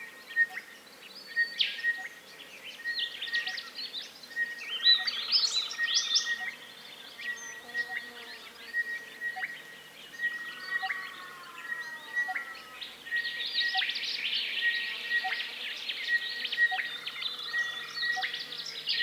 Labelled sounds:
Crested Bellbird (Oreoica gutturalis)
- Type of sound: song